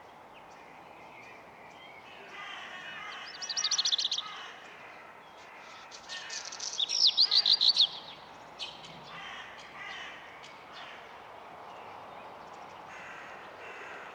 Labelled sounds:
Black Redstart (Phoenicurus ochruros)
- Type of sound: song